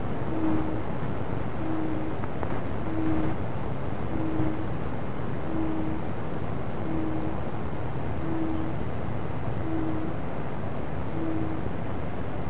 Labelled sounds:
Fynbos Buttonquail (Turnix hottentottus)
- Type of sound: call
- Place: Grahamstown, Western District, Eastern Cape, South Africa
- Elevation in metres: 700
- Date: 2016-12-17 07:30
- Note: Recorded by Dylan James Weyer on Oudenbergia mountain, south of Grahamstown. I had to amplify this cellphone recording a lot in order for the bird to be audible. Even though this bird was not seen at the time, we have found many Hottentot Buttonquails this year on those hillsides and we have photos as proof too